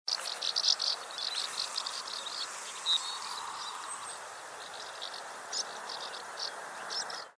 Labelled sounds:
Common House Martin (Delichon urbicum)
- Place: Pinhal da Gelfa (near Vila Praia de Âncora), Caminha, Viana do Castelo, Portugal
- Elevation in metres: 10
- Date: 2022-04-03 11:27